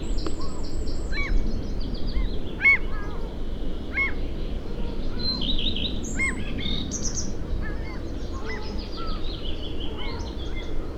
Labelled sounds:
Common Redstart (Phoenicurus phoenicurus)
- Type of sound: song